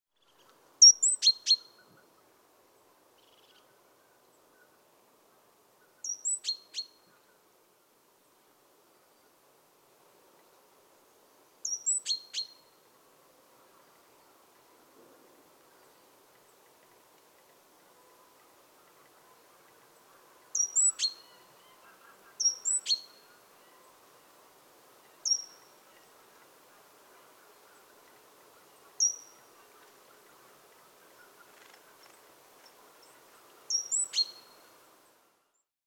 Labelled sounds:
Great Tit (Parus major)
- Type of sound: call
- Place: Kalmthout, Antwerpen, Vlaanderen, Belgium
- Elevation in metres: 20
- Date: 2018-01-30 11:00